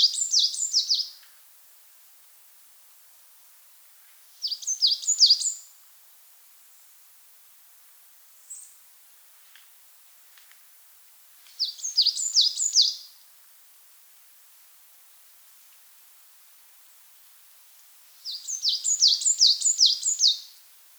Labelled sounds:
Coal Tit (Periparus ater)